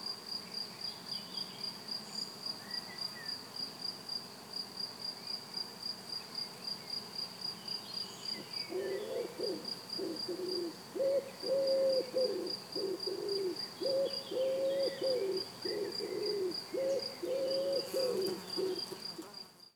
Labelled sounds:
Common Wood Pigeon (Columba palumbus)
- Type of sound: song